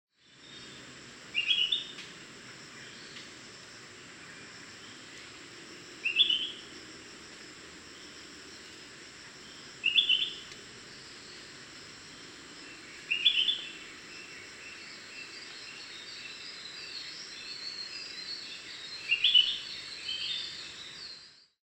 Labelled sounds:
Spectacled Bulbul (Ixodia erythropthalmos)
- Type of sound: call
- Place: Rainforest Discovery Center, Sepilok, Sabah, Borneo, Malaysia
- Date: 2017-02-10 11:00